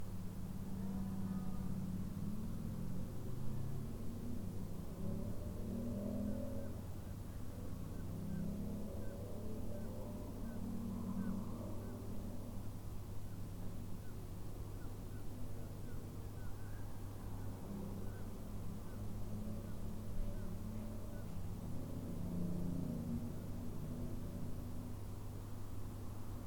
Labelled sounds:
Common Scoter (Melanitta nigra)
- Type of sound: flight call, nocturnal flight call
- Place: Great Britain (near Skelmanthorpe), West Yorkshire, England, United Kingdom
- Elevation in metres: 160
- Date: 2021-04-07 21:50